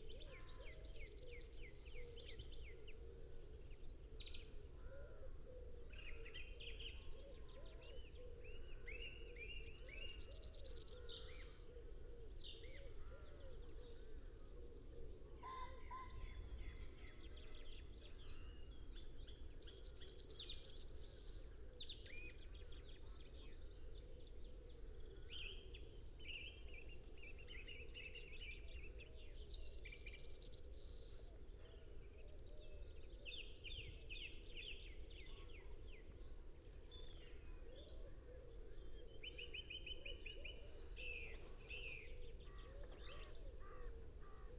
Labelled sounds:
Yellowhammer (Emberiza citrinella)
- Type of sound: song